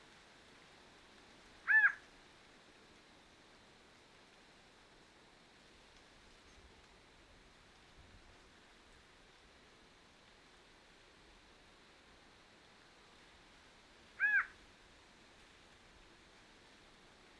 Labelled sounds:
Variable Antshrike (Thamnophilus caerulescens)
- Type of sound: call
- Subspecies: aspersiventer
- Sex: female
- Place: Florida, Departamento de Santa Cruz, Bolivia
- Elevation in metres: 2100
- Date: 2021-03-09 16:20